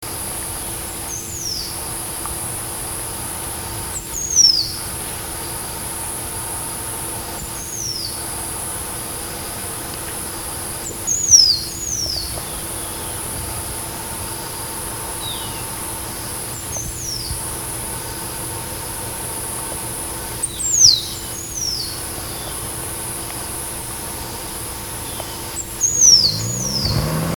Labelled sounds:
Yellow-throated Tanager (Iridosornis analis)
- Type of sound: song
- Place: Chinapintza, Cordillera del Condor, Zamora-Chinchipe, Ecuador
- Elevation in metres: 1600
- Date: 2007-05-31 11:45